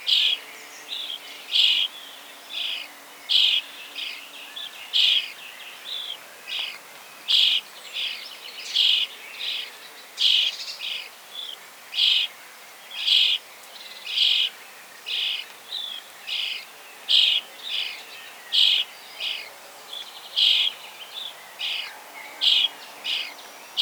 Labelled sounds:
Common Starling (Sturnus vulgaris)
- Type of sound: begging call